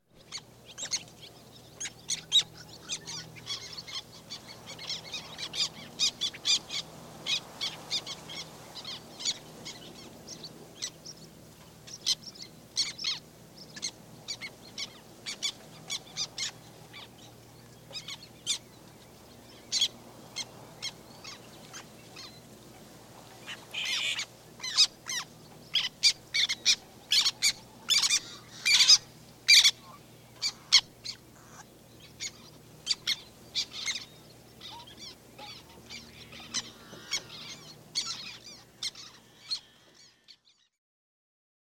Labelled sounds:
Black Tern (Chlidonias niger)
- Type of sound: call, flight call
- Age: adult
- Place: Princeton, Harney County, Oregon, United States
- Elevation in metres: 1200
- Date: 2000-05-23 07:00